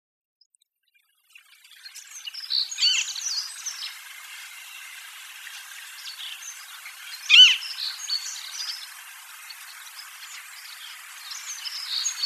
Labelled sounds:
Western Marsh Harrier (Circus aeruginosus)
- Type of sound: call, flight call
- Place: Laarne, East Flanders, Flemish Region, Belgium
- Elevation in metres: 10
- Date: 2008-05-05 17:00